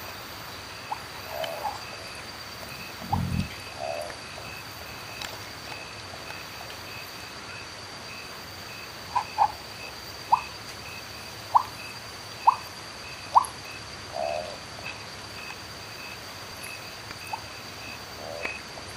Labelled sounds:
Pauraque (Nyctidromus albicollis)
- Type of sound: call
- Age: adult
- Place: Taquaral de Goiás, Taquaral de Goiás, Goiás, Brazil
- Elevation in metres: 750
- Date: 2021-12-16 19:14